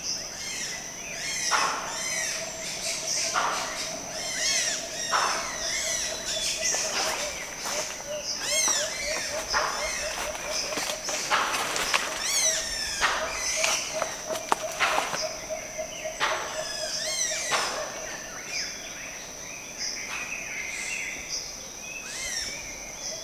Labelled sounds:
Streak-breasted Bulbul (Hypsipetes siquijorensis)
- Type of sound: call